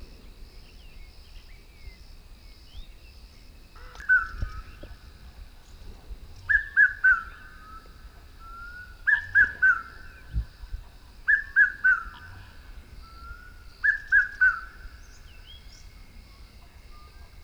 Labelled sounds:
Black Cuckoo (Cuculus clamosus)
- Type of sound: call